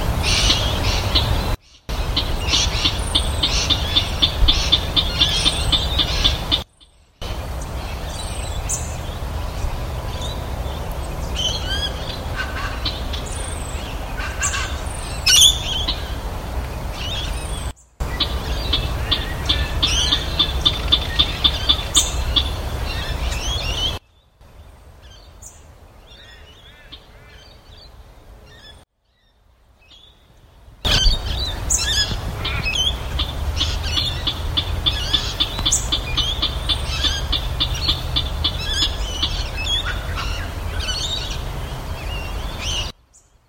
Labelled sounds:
Lewin's Rail (Lewinia pectoralis)
- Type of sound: call
- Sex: male
- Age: adult
- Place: Happy Valley/Reynella East Wetlands (near Happy Valley), City of Onkaparinga, South Australia, Australia
- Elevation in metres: 110
- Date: 2019-11-09 06:50
- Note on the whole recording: Overcast and 11° with intermittent lite drizzle. Bird was close to recordists but remained concealed in dense reeds. "krek" "krek" call was heard for some time with short silent intervals before call started again. While bird was calling it remained in one location and did not move away. During the call interval bird seemed to move a short distance as the next sequence of call was heard a few feet from the previous call